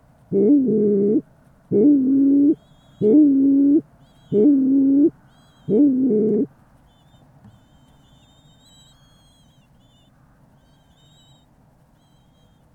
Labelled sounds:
Stock Dove (Columba oenas)
- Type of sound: call